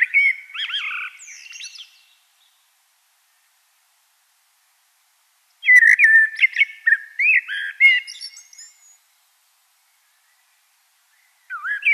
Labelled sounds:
Common Blackbird (Turdus merula)
- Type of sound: song